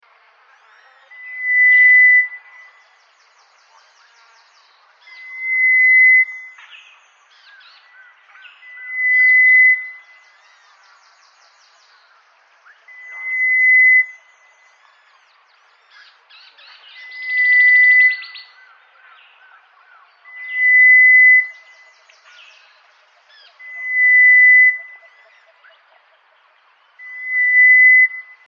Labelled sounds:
Hook-billed Vanga (Vanga curvirostris)
- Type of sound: call
- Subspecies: cetera
- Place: Ifaty (Mossa park), ca 26 km N of Toliara, Toliara Prov., Madagascar
- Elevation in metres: 20
- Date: 2010-11-07 5:26